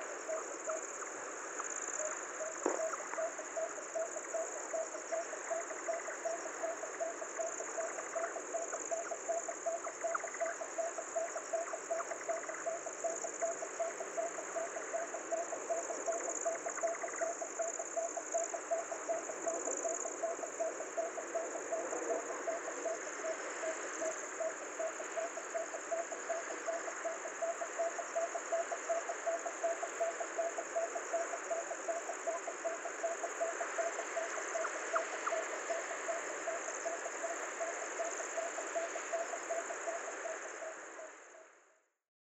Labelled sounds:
Jungle Nightjar (Caprimulgus indicus)